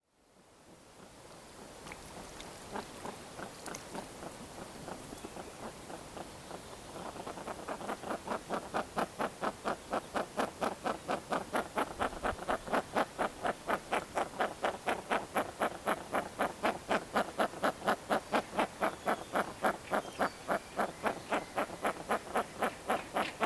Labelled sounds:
Red-breasted Merganser (Mergus serrator)
- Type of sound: call
- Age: juvenile
- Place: Robertsfors Ö, Robertsfors Municipality, Västerbottens län, Sweden
- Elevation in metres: 0
- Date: 2021-07-07 05:00
- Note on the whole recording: Passive recording with Audiomoth 1.0, device left at observed roost site for a brood of fledged juvenile birds